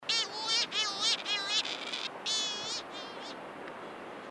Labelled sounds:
Cory's Shearwater (Calonectris borealis)
- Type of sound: song
- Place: Caniço, Madeira, Madeira, Portugal
- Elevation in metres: 240
- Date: 2014-08-30 22:00